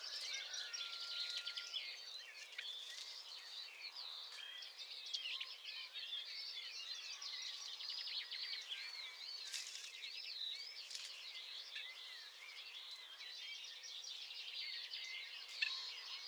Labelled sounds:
Common Whitethroat (Curruca communis)
- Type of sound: call